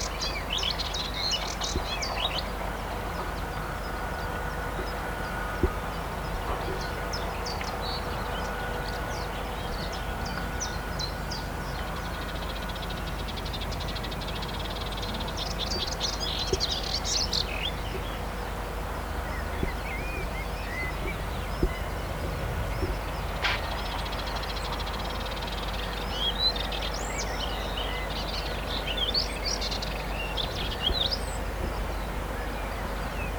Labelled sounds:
Melodious Warbler (Hippolais polyglotta)
- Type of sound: song